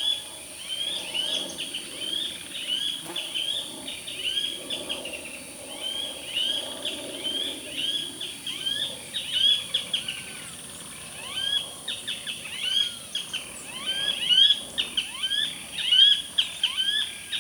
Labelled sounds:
Blackish Rail (Pardirallus nigricans)
- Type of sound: call